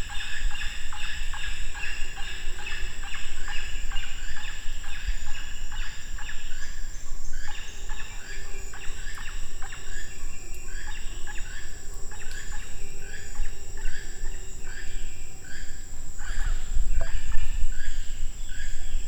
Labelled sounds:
Southern Mealy Amazon (Amazona farinosa)
- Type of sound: song